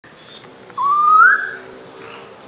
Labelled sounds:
Short-tailed Nighthawk (Lurocalis semitorquatus)
- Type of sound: flight call, song
- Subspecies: nattererii
- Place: Goiânia -GO. Alta Floresta Eventos - Av. Samambaia Campus UFGO., Brazil
- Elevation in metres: 800
- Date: 2017-10-16 17:43